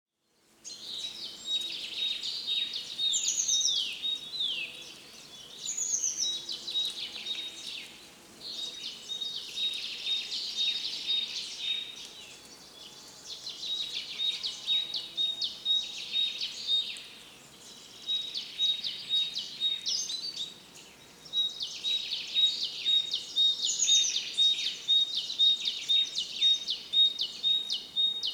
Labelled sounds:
Great Tit (Parus major)
- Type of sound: song
- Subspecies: intermedius
- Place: Darkesh, Maneh Va Samalqan, North Khorasan Province, Iran
- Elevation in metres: 1600
- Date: 2022-04-30 09:55